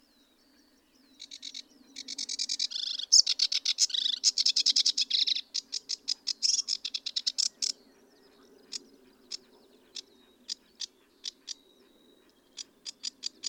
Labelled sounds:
Sedge Warbler (Acrocephalus schoenobaenus)
- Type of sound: song
- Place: Le Plessis-Lastelle, Manche, Normandie, France
- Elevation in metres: 0
- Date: 2018-04-26 21:13